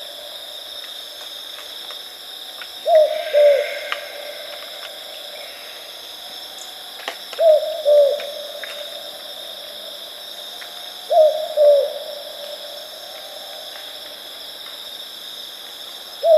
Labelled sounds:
Australian Boobook (Ninox boobook)
- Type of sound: song